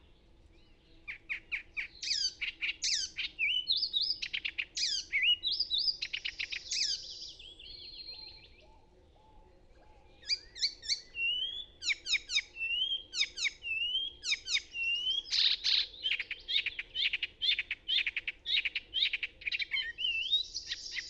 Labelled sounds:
Icterine Warbler (Hippolais icterina)